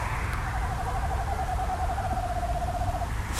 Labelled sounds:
Eastern Screech Owl (Megascops asio)
- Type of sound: call
- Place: Hillman Marsh Conservation Area (near Leamington), Essex County, Ontario, Canada
- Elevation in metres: 180
- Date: 2020-01-04 5:45